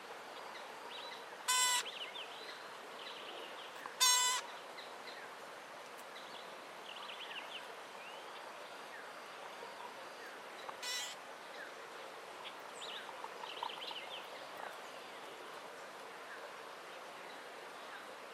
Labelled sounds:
Green-backed Camaroptera (Camaroptera brachyura)
- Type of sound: call, bleating call
- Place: Port Alfred, Western District, Eastern Cape, South Africa
- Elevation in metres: 90
- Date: 2019-04-13 09:30